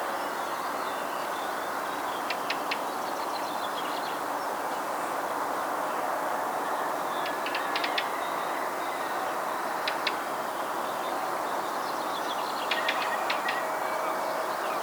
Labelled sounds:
Ring Ouzel (Turdus torquatus)
- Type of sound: call
- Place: Tournai, Hainaut, Wallonie, Belgium
- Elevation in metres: 60
- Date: 2020-04-09 08:00